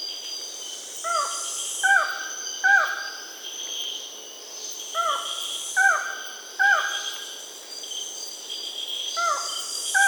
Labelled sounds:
Lined Forest Falcon (Micrastur gilvicollis)
- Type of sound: song
- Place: Reserva Natural La Isla Escondida, Orito, Putumayo, Colombia
- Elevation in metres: 850
- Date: 2018-12-30 05:40